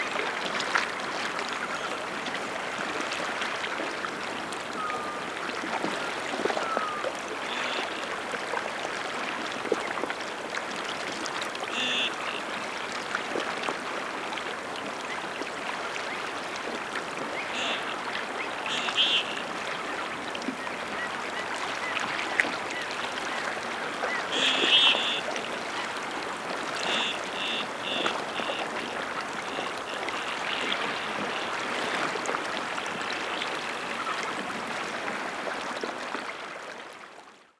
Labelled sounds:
Common Goldeneye (Bucephala clangula)
- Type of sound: call